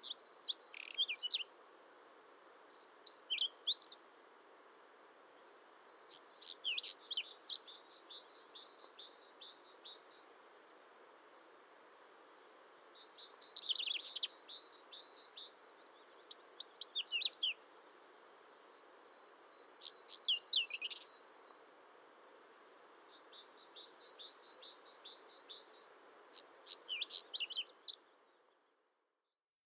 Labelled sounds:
Whinchat (Saxicola rubetra)
- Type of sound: song